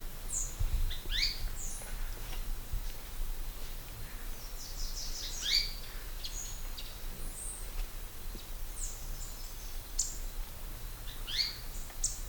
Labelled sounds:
Azara's Spinetail (Synallaxis azarae)
- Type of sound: song
- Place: Parque Regional Barbas-Bremen, Filandia, Quindio. Sector Bremen-La Popa, Colombia
- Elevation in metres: 1800
- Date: 2007-11-05 06:05
- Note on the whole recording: OHM002A 2047. Dos individuos en rastrojo alto. 20m del mic. Bosque montano bajo. Vocalización natural